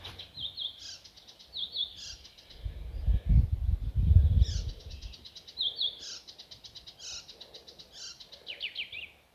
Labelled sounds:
Icterine Warbler (Hippolais icterina)
- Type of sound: song
- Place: Yttertänger, Falun Municipality, Dalarnas län, Sweden
- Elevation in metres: 160
- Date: 2022-06-06 11:11